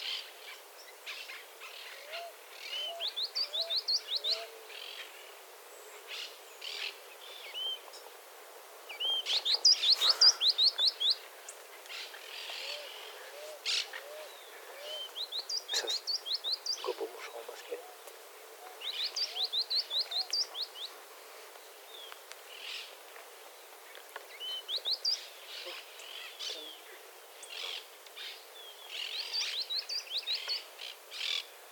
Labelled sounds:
Masked Gnatcatcher (Polioptila dumicola)
- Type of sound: song